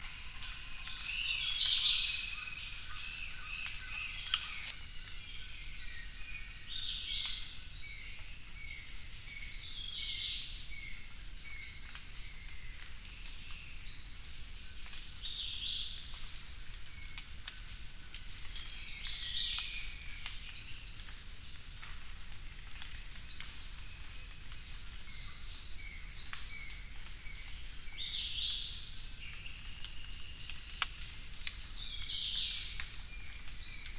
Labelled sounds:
Golden-crowned Spadebill (Platyrinchus coronatus)
- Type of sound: song
- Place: Rio Cristalino Jungle Lodge, Mato Grosso, Brazil
- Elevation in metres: 200
- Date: 2005-07-26 09:00
- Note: ID certainty 100%. (Archiv. tape 375 side B track 33 seq. D)